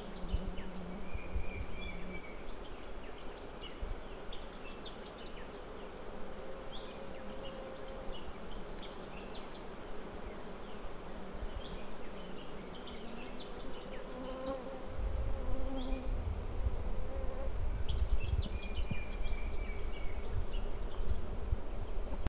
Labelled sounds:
Green-chinned Euphonia (Euphonia chalybea)
- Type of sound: song